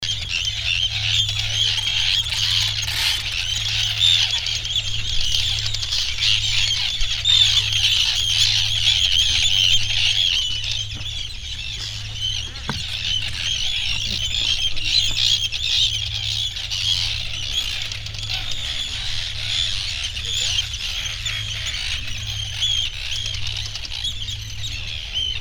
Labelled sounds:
Arctic Tern (Sterna paradisaea)
- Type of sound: alarm call, call, flight call
- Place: Northumberland, England, United Kingdom
- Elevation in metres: 10
- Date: 2012-05-28 14:12